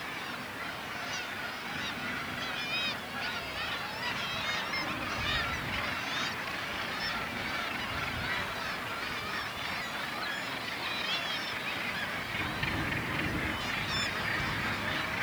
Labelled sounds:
Northern Gannet (Morus bassanus)
- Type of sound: call